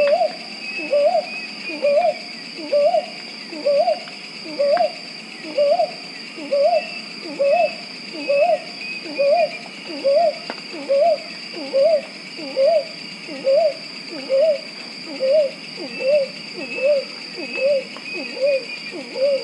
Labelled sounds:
Brown Hawk-Owl (Ninox scutulata)
- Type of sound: call